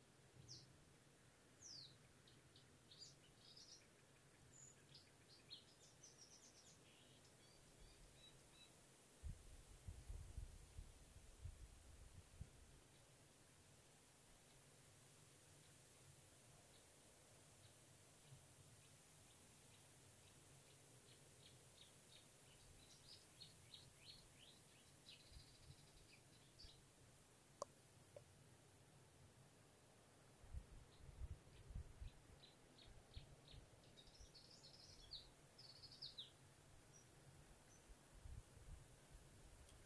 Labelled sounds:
Marsh Warbler (Acrocephalus palustris)
- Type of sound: song